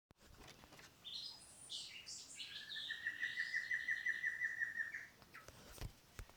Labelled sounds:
Giant Antshrike (Batara cinerea)
- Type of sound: song
- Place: Morretes, Paraná, Brazil
- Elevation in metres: 360
- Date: 2016-11-07 11:30